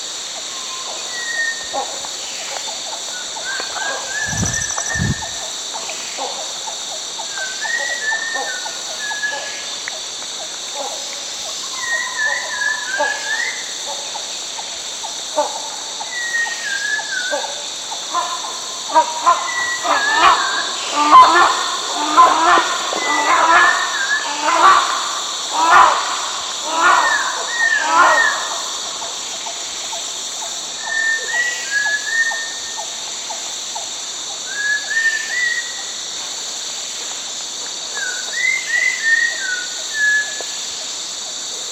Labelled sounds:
Rufous-tailed Shama (Copsychus pyrropygus)
- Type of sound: song